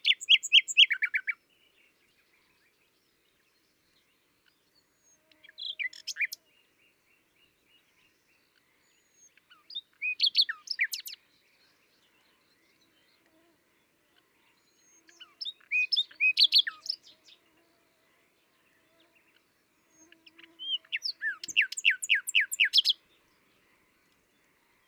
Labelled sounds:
Common Nightingale (Luscinia megarhynchos)
- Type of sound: song